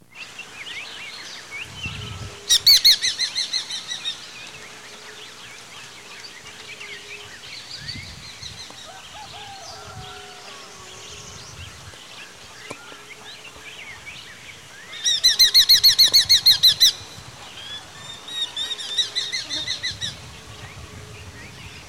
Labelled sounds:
Bat Falcon (Falco rufigularis)
- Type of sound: call
- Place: El Salto area, San Luis Potosí, Mexico
- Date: 2000-06-07 10:00
- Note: ID certainty 100%. (Archiv. tape 104 side B track 49 seq. A)